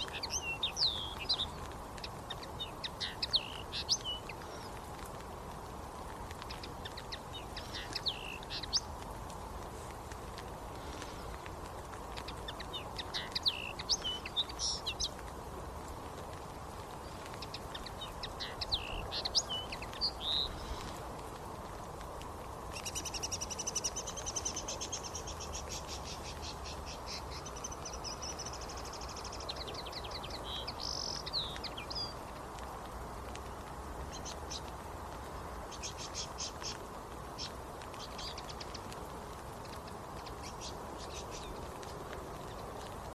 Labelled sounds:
Common Linnet (Linaria cannabina)